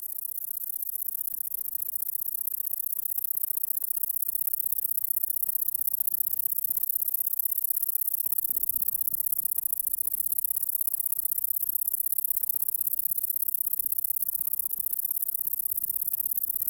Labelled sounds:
Large Saw-tailed Bush-cricket (Polysarcus denticauda)
- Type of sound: calling song
- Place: (N. Kavalai) Mt. Pangaion, Akrovouni – Ski Centre, 29VI2008 loc1, Greece
- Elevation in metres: 1250
- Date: 2008-06-29 13:07